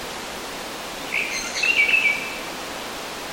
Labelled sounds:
Flame-eared Honeyeater (Lichmera flavicans)
- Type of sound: song
- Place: Gunung Mutis, Timor, Indonesia
- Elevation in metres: 2000
- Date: 2015-07-13 10:00